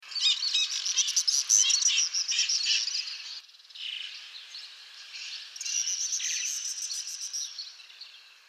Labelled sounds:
Andean Swift (Aeronautes andecolus)
- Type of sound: call
- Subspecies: andecolus
- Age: adult
- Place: Reserva Paraba Frente Roja (Armonia), Departamento de Cochabamba, Bolivia
- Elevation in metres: 1500
- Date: 2021-11-22 06:21
- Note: calls by one bird in flight near a nesting cliff; interval shortened at 0:03.5, for more calls